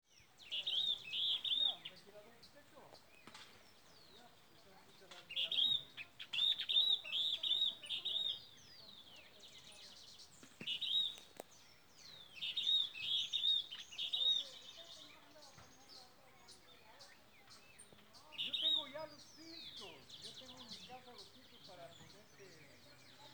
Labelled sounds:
Yellow-bellied Elaenia (Elaenia flavogaster)
- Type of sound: song
- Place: Tocachi, Pedro Moncayo, Pichincha, Ecuador
- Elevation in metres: 2300
- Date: 2019-04-20 10:23